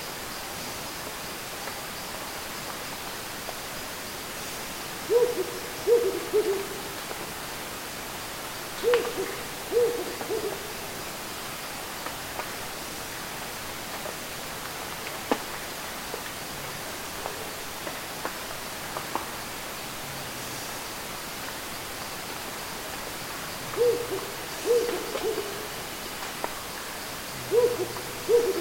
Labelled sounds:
African Wood Owl (Strix woodfordii)
- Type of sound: call